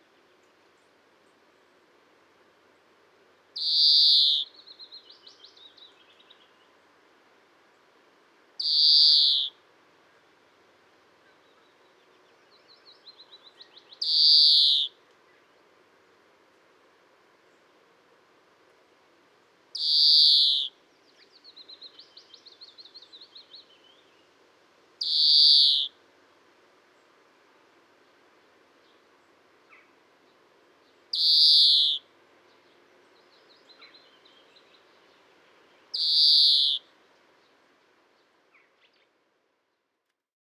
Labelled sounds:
European Greenfinch (Chloris chloris)
- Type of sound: song